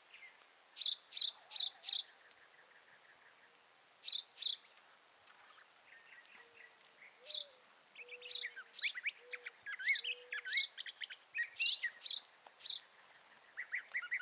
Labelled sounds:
Curve-billed Thrasher (Toxostoma curvirostre)
- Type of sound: song